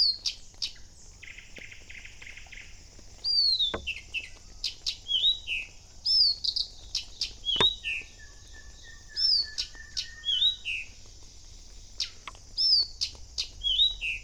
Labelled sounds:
Blyth's Reed Warbler (Acrocephalus dumetorum)
- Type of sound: song